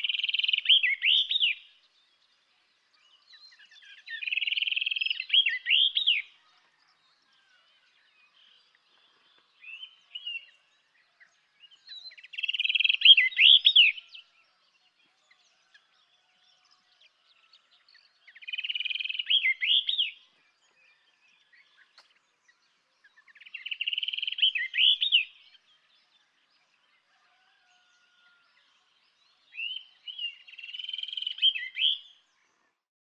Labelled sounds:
Yellow-eyed Babbler (Chrysomma sinense)
- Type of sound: song